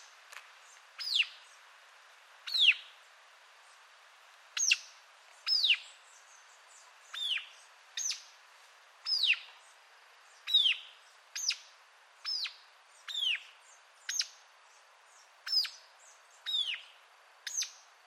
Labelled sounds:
White-capped Tanager (Sericossypha albocristata)
- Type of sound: call